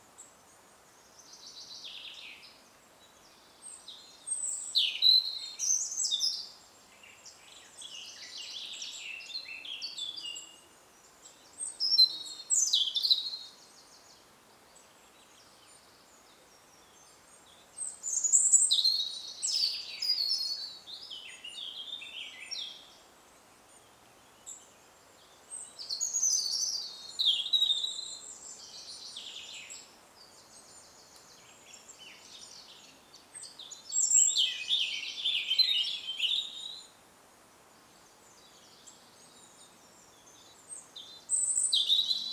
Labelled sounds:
European Robin (Erithacus rubecula)
- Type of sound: song